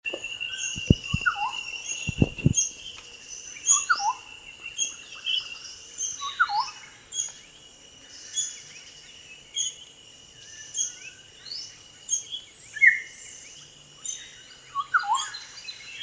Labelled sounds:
Black-winged Oriole (Oriolus nigripennis)
- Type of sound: song
- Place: Bobiri Butterfly Reserve, Ghana
- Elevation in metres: 100
- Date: 2021-11-04 10:30